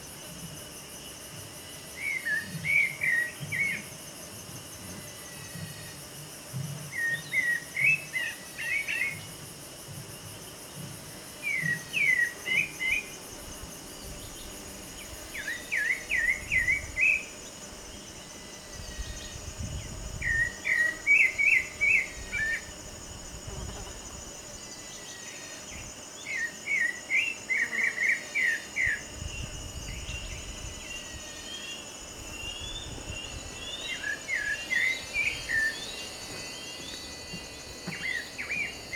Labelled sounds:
Pale-breasted Thrush (Turdus leucomelas)
- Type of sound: song